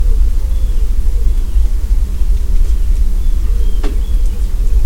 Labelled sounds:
Arctic Tern (Sterna paradisaea)
- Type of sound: nocturnal flight call
- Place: Great Britain, North Yorkshire, England, United Kingdom
- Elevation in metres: 30
- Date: 2021-05-04 03:00